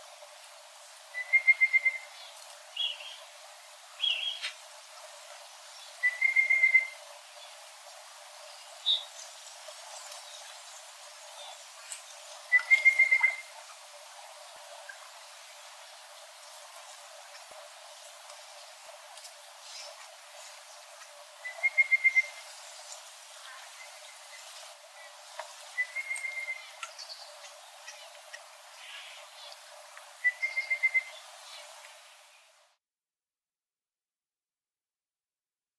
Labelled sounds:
Red-browed Pardalote (Pardalotus rubricatus)